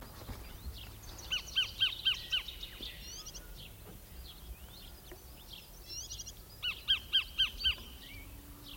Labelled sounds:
Sacred Kingfisher (Todiramphus sanctus)
- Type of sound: song
- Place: Mangakino, Taupo District, Waikato, New Zealand
- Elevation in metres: 550
- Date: 2020-01-21 07:00